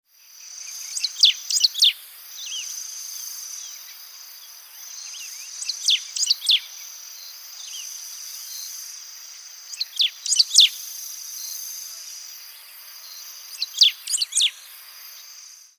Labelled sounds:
Pampa Finch (Embernagra platensis)
- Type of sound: song
- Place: Surubi-i, Asuncion, Paraguay
- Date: 2000-03-12